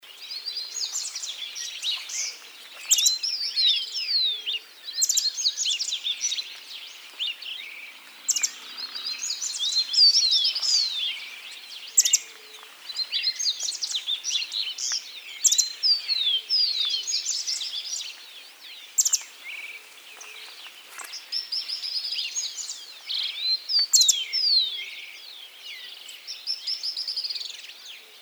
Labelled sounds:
White-bellied Tyrannulet (Serpophaga munda)
- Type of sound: song
- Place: Presa near Comarapa, Santa Cruz, Bolivia
- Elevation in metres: 1700
- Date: 2012-12-31 06:30
- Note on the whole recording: Natural song (the high 'ti-ti-ti') from a bird about 7m up in crown of small trees in deciduous scrub-woodland near shore of reservoir